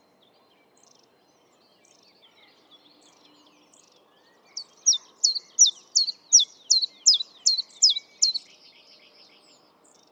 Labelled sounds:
Common Chiffchaff (Phylloscopus collybita)
- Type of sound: song